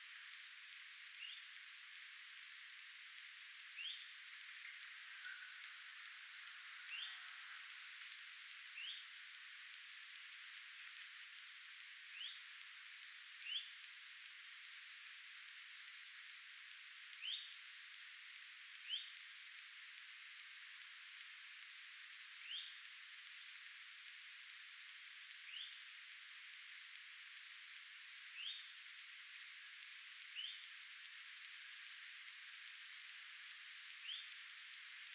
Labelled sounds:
Common Chiffchaff (Phylloscopus collybita)
- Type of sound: call